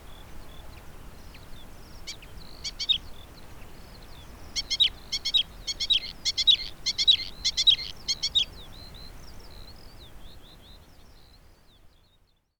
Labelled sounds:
Bluethroat (Luscinia svecica)
- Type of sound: song
- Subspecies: namnetum
- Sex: male
- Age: adult
- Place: Pointe d'Aiguillon (near L'Aiguillon-la-Presqu'ile), Vendée, Pays de la Loire, France
- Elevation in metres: 0
- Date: 2022-06-10 10:30